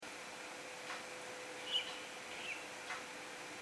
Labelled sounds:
Water Rail (Rallus aquaticus)
- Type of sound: nocturnal flight call
- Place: Nantes, Loire-Atlantique, Pays de la Loire, France
- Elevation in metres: 40
- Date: 2021-02-27 01:00
- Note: Une idée... An idea ?